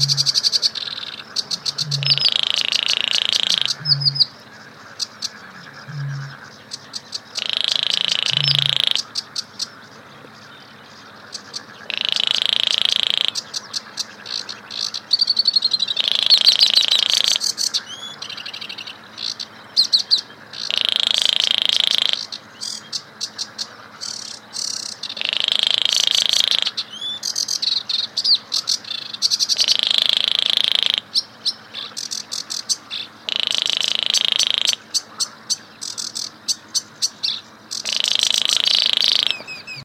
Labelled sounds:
Baillon's Crake (Zapornia pusilla)
- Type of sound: song